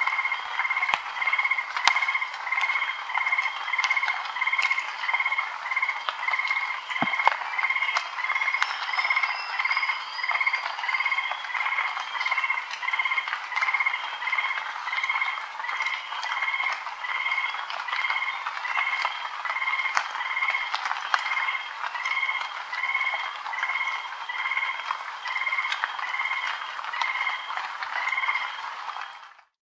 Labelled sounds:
Tatama Tapaculo (Scytalopus alvarezlopezi)
- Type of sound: song